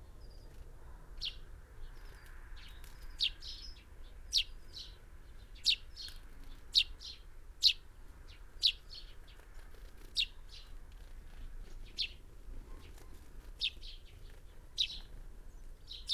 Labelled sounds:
Eurasian Tree Sparrow (Passer montanus)
- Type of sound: call